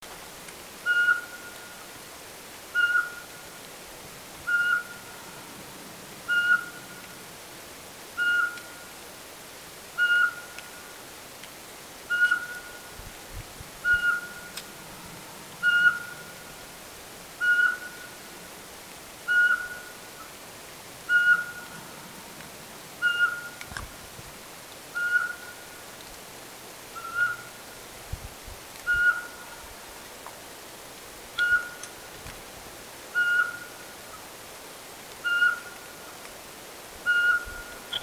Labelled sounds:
Eurasian Pygmy Owl (Glaucidium passerinum)
- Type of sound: song
- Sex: male
- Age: adult
- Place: Gmina Leoncin (near Górki), Powiat nowodworski, Mazowieckie, Poland
- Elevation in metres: 70
- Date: 2022-03-22 09:30